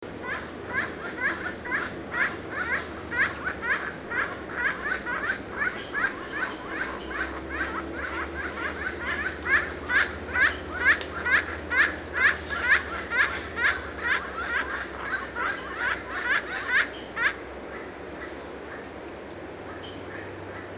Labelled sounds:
Groove-billed Toucanet (Aulacorhynchus sulcatus)
- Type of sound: song
- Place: Henri Pittier National Park, Mario Briceno Iragorry, Aragua, Venezuela
- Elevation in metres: 1200
- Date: 2009-02-10 10:00